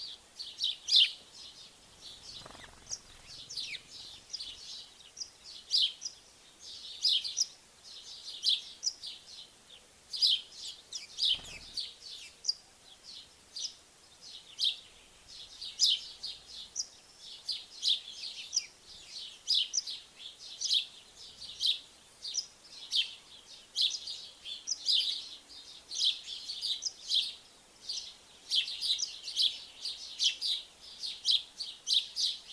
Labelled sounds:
House Sparrow (Passer domesticus)